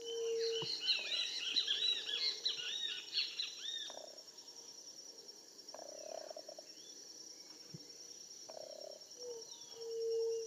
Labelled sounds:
Green Ibis (Mesembrinibis cayennensis)
- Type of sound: call